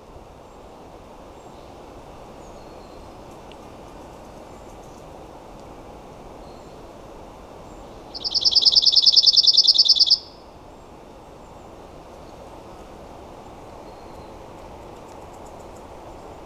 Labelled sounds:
Cirl Bunting (Emberiza cirlus)
- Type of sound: song